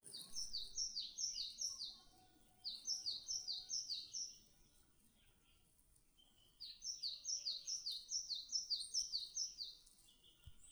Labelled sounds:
Japanese Tit (Parus minor)
- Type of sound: song
- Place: Bao Shan Shi, Yun Nan Sheng, China
- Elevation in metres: 1600
- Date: 2023-01-28 09:29